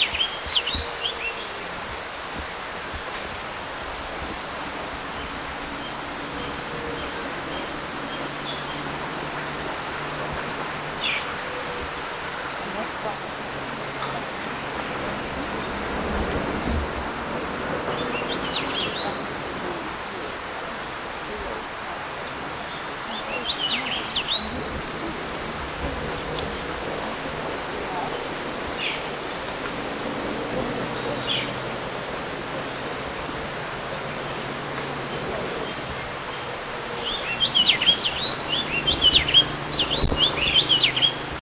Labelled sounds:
Slate-throated Whitestart (Myioborus miniatus)
- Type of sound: song
- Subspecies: aurantiacus
- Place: Estación Biológica Las Cruces, San Vito de Coto Brus, Puntarenas, Costa Rica
- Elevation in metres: 1200
- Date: 2012-07-06
- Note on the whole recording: from the canopy tower at Las Cruces